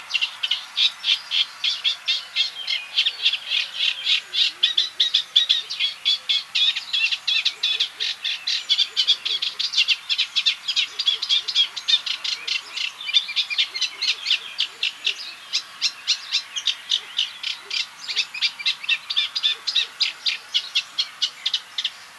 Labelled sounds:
Eurasian Reed Warbler (Acrocephalus scirpaceus)
- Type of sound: song
- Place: Zagreb, City of Zagreb, Croatia
- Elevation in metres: 110
- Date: 2022-05-13 09:00